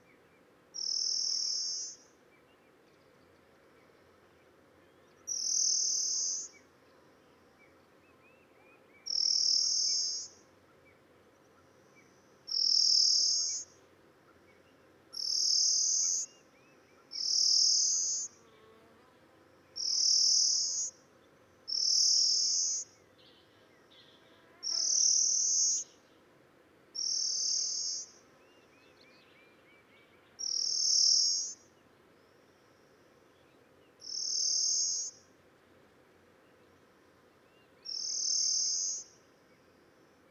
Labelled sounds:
Pale Rockfinch (Carpospiza brachydactyla)
- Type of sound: song